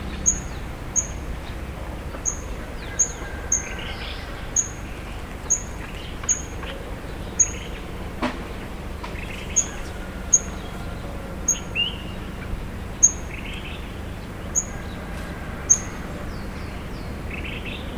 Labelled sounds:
Ashy-throated Warbler (Phylloscopus maculipennis)
- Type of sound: call
- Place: Liangshan Yizuzizhizhou, Sichuan Sheng, China
- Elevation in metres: 1200
- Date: 2012-12-06 08:00